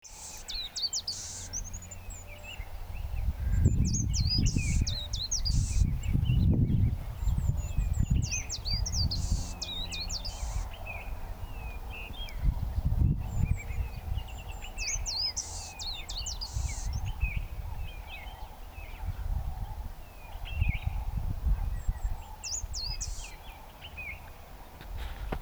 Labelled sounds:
Fairy Flycatcher (Stenostira scita)
- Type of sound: call
- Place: Parking area, FS Botanical Gardens, Free State, South Africa
- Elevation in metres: 1400
- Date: 2018-09-05 11:00